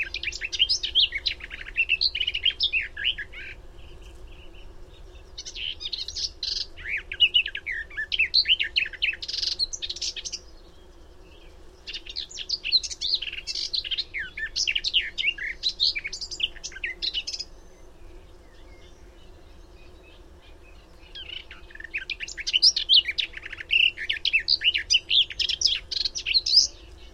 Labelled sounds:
Garden Warbler (Sylvia borin)